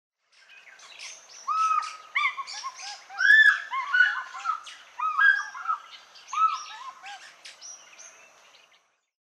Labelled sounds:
African Fish Eagle (Haliaeetus vocifer)
- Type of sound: call
- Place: Lake Awassa, Ethiopia
- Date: 2015-12-17 8:00